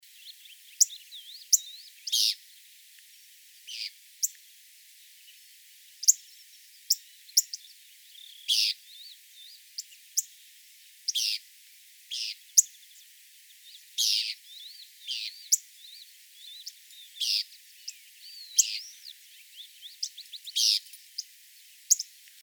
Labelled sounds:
Corn Bunting (Emberiza calandra)
- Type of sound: alarm call
- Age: adult
- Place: Ervedal, Avis, Portalegre, Portugal
- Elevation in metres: 200
- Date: 2020-05-16 08:30
- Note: Two adults complaining about my dog's and me. One with a grasshopper in the bill, waiting to feed young. Editing: High-pass filter, some amplification. Equipment: iPhone 6s with internal microphone